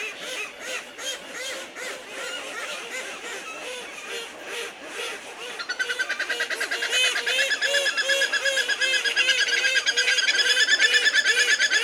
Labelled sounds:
Westland Petrel (Procellaria westlandica)